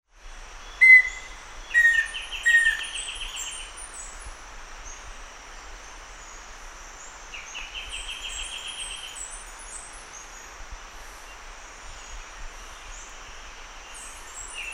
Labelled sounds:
Black-faced Antthrush (Formicarius analis)
- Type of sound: song
- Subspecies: hoffmanni
- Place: Hotel Villa Lapas, Tárcoles, Puntarenas, Costa Rica
- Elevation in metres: 50
- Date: 2018-07-21 05:32
- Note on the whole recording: Habitat: older secondary forest with open understory near river